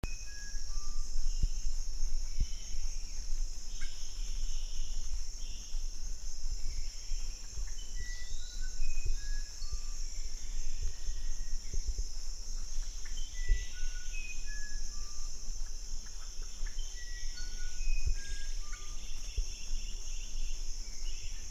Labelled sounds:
Musician Wren (Cyphorhinus arada)
- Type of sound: song
- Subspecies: arada
- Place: Presidente Figueiredo, Amazonas, Brazil
- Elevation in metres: 40
- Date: 2010-09-30 12:00